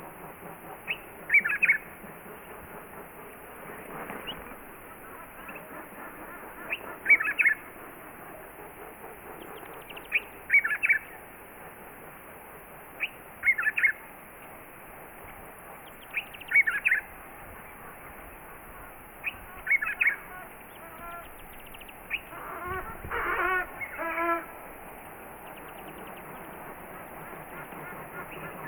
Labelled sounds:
Dark-capped Bulbul (Pycnonotus tricolor)